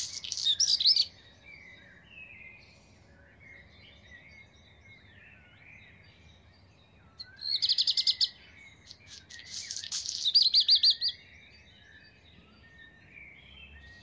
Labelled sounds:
Black Redstart (Phoenicurus ochruros)
- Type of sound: song